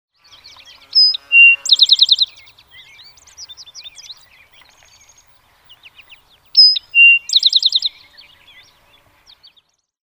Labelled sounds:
Eastern Towhee (Pipilo erythrophthalmus)
- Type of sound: song
- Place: Coberly Sods, Randolph Co., West Virginia, United States
- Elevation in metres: 622
- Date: 2010-05-02 16:30